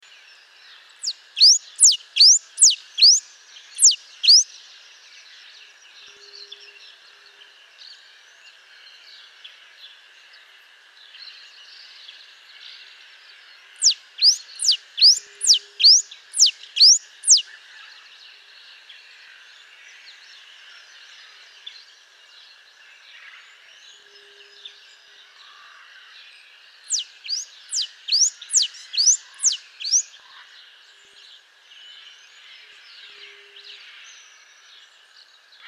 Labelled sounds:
Blue-and-yellow Tanager (Rauenia bonariensis)
- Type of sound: song
- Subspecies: composita
- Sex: male
- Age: adult
- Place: Reserva Paraba Frente Roja (Armonia), Departamento de Cochabamba, Bolivia
- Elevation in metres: 1500
- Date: 2021-11-20 05:43
- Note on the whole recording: singing from on top of an 8 m tree, an exposed perch